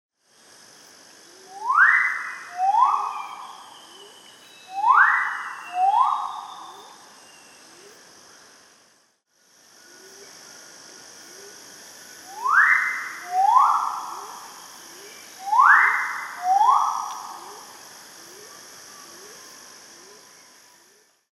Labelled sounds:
Magnificent Riflebird (Ptiloris magnificus)
- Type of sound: Song
- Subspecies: magnificus
- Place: Nena River, West Sepik Province, Papua New Guinea
- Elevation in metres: 340
- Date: 2010-02-05 15:45